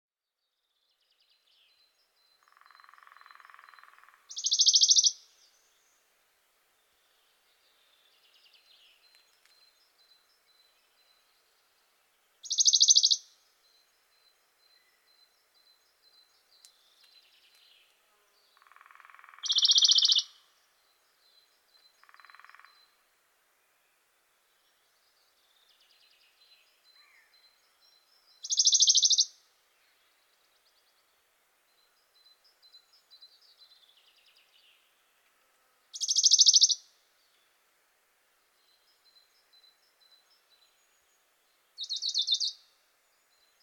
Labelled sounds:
Western Bonelli's Warbler (Phylloscopus bonelli)
- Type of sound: song
- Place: La Moraña (near Arévalo), Ávila, Castilla y León, Spain
- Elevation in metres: 800
- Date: 2021-05-23 12:30